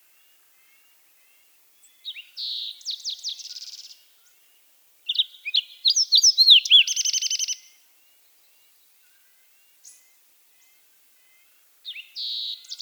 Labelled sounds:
Green-tailed Towhee (Pipilo chlorurus)
- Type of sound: song